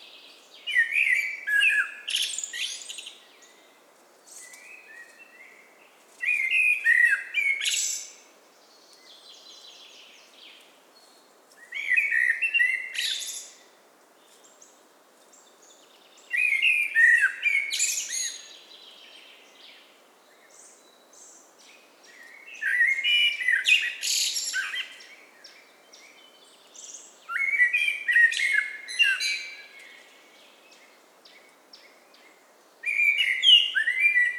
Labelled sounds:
Common Blackbird (Turdus merula)
- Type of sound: song